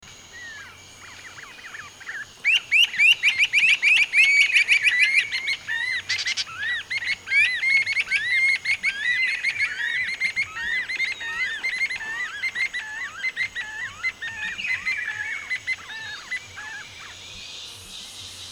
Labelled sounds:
Brown-banded Puffbird (Notharchus ordii)
- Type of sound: song
- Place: Cristalino Jungle Lodge, MT, Brazil
- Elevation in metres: 260
- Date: 2014-10-12 10:00
- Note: song duet from the same pair as in XC200622